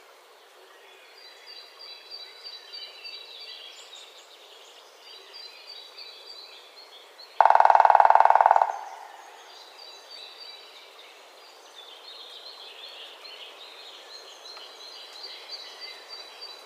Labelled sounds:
Grey-headed Woodpecker (Picus canus)